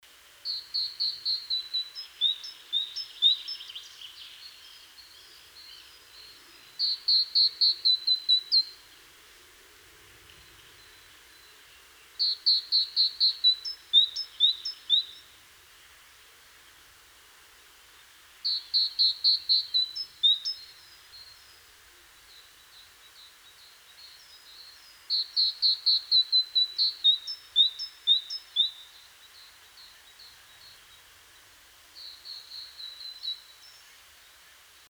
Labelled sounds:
Great Tit (Parus major)
- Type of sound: song
- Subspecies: major
- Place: Raszyn (near Falenty), Pruszków County, Masovian Voivodeship, Poland
- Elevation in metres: 100
- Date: 2013-04-23 14:00